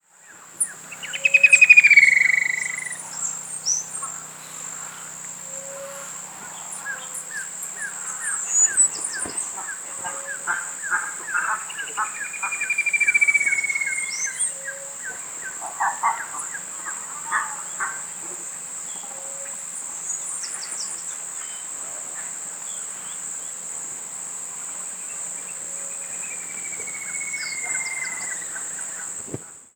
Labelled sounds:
Straight-billed Woodcreeper (Dendroplex picus)
- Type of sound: song
- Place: Finca La Bretaña, Vereda Guaracuara, San Luis de Palenque, Casanare, Colombia
- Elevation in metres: 190
- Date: 2012-07-13 09:00
- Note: Mata de monte..Reference:OHMJPLDB1727